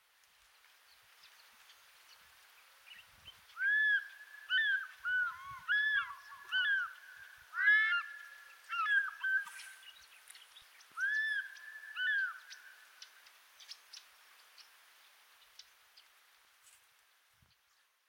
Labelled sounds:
African Fish Eagle (Haliaeetus vocifer)
- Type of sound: call
- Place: Djoudj NP, Saint-Louis, Senegal
- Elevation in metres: 0
- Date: 2015-12-27 08:30
- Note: Probably a pair